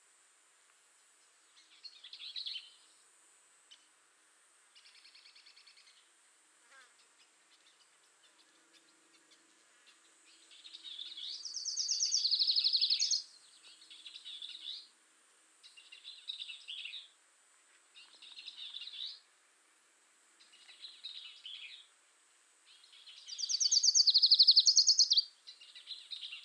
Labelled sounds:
Lucy's Warbler (Leiothlypis luciae)
- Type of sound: song